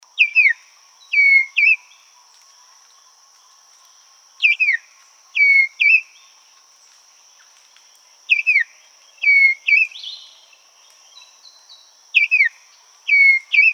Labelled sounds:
African Emerald Cuckoo (Chrysococcyx cupreus)
- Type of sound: song
- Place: Dlinza Forest Aerial Boardwalk (near Eshowe), (South) Uthungulu DC, KwaZulu-Natal, South Africa
- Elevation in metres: 550
- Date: 2007-12-17 15:00